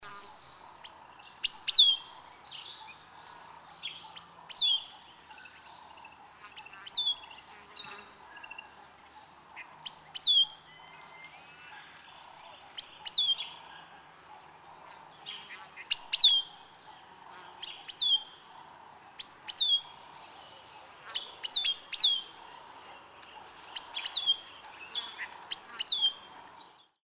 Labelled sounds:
Kurrichane Thrush (Turdus libonyana)
- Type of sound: call
- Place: Jellis' Farm (Lazy J Ranch), Lusaka, Zambia
- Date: 2016-09-24 07:30